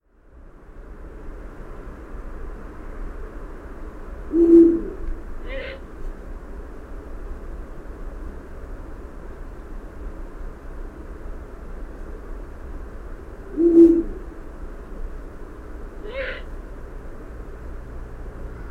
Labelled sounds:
Eurasian Eagle-Owl (Bubo bubo)
- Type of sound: call, song
- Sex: female, male
- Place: Jönköping, Jönköpings län, Sweden
- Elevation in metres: 150
- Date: 2016-02-28 18:00